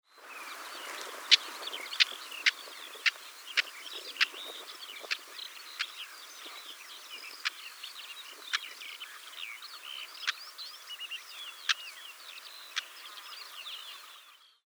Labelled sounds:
Booted Warbler (Iduna caligata)
- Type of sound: call
- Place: Korgalzhyn region, Akmola, Kazakhstan
- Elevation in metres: 316
- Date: 2013-05-17 13:00